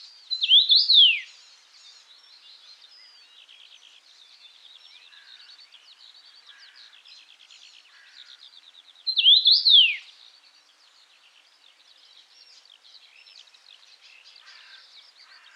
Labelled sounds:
Common Rosefinch (Carpodacus erythrinus)
- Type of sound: song
- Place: Gedser, Gedser bird observatory and ringing station (GFU), Denmark
- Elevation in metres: 2
- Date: 2011-06-02 07:04
- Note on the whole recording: An entirely brown individual - song still not perfected